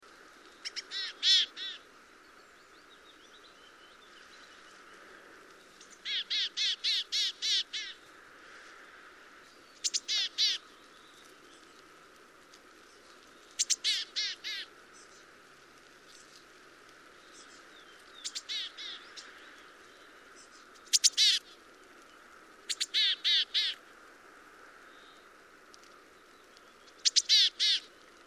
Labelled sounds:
Grey-headed Chickadee (Poecile cinctus)
- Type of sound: call
- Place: Kiruna, Lappland, Sweden
- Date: 2007-06-25
- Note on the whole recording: Pairs feeding pulls in a nestingbox